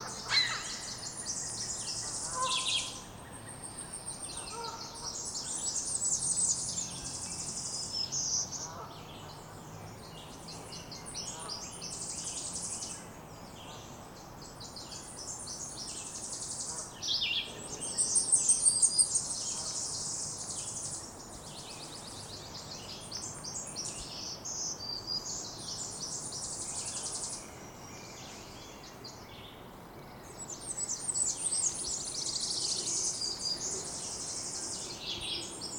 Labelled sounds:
Black-throated Green Warbler (Setophaga virens)
- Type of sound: song
- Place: Ottawa, Ottawa Division, Ontario, Canada
- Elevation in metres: 60
- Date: 2017-05-22 08:30
- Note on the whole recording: Recorded using Sennheiser ME-66 and Tascam DR-05. Volume increased using 'amplify' effect in Audacity